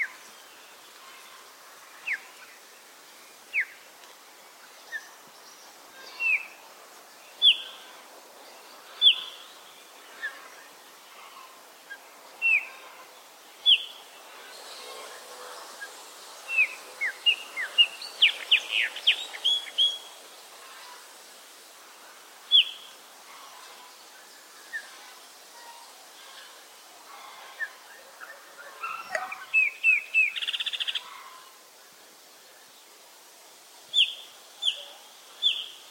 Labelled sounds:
Chopi Blackbird (Gnorimopsar chopi)